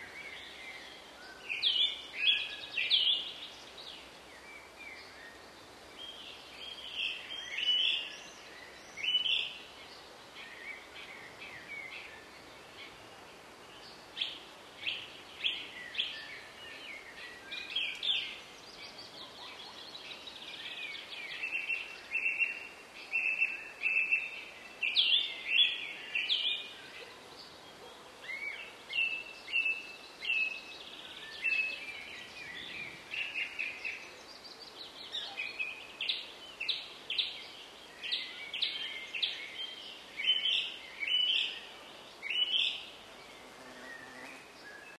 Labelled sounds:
Song Thrush (Turdus philomelos)
- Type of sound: song